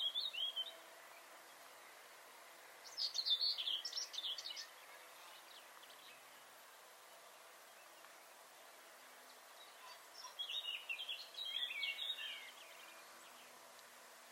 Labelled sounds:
Common Whitethroat (Curruca communis)
- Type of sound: song